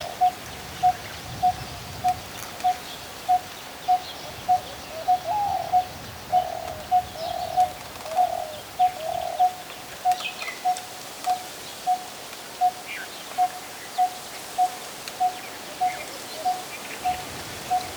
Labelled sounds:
Coppersmith Barbet (Psilopogon haemacephalus)
- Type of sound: song
- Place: Tissamaharama, Hambantota, Southern Province, Sri Lanka
- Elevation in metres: 60
- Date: 2015-01-19 12:30